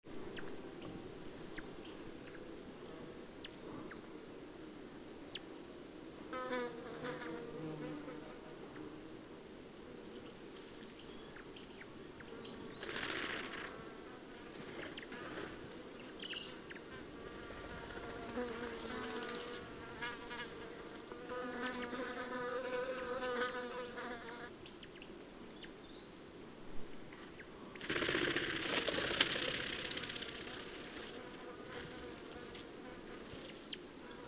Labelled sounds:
Hazel Grouse (Tetrastes bonasia)
- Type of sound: call, song
- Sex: male
- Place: Tivedens National Park, Västergötland, Sweden
- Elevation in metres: 170
- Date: 2013-08-25 07:44
- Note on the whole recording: Probably young males display in a family group. At least 7 birds were seen